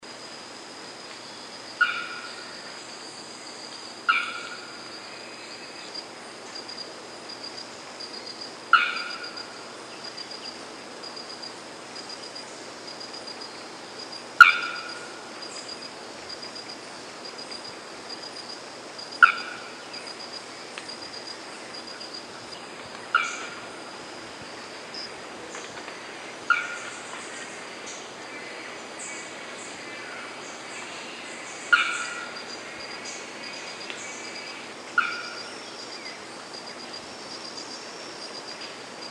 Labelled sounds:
Bearded Bellbird (Procnias averano)
- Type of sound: call, song
- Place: Estação Ecológica de Murici, Murici, Alagoas, Brazil
- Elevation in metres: 540
- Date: 2002-10-11 6:10
- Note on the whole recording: DCB 429-3A